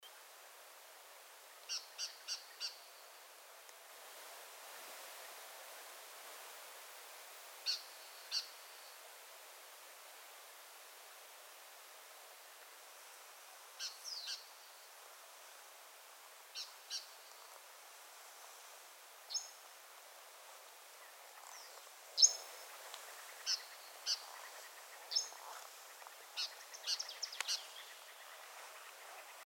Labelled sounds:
Yemen Warbler (Curruca buryi)
- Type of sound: call
- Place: Aseer Province, Saudi Arabia
- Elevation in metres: 2200
- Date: 2014-01-24 12:30